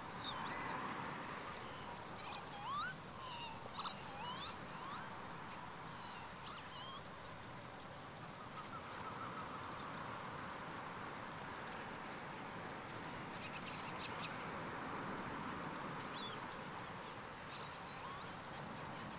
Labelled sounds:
Northern Lapwing (Vanellus vanellus)
- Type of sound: nocturnal flight call